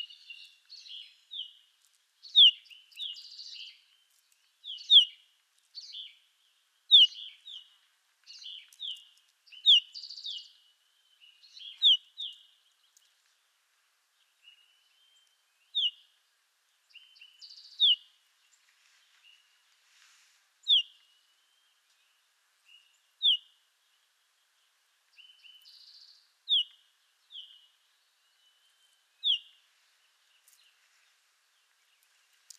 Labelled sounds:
Olive Warbler (Peucedramus taeniatus)